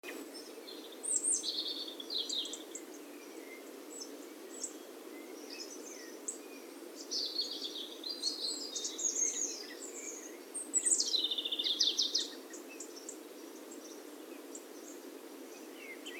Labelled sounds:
European Robin (Erithacus rubecula)
- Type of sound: song
- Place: augsburg-siebentischwald-ehem. behringer hof, Germany
- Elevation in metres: 500
- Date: 2017-03-28 17:30